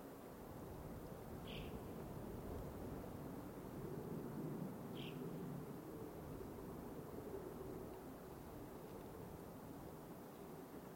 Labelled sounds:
Alpine Chough (Pyrrhocorax graculus)
- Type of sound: flight call